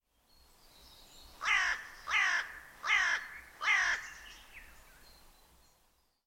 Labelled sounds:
Hooded Crow (Corvus cornix)
- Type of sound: call
- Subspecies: cornix
- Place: Järveküla, Tarvastu Parish, Viljandi County, Estonia
- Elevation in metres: 50
- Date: 2017-07-09 06:30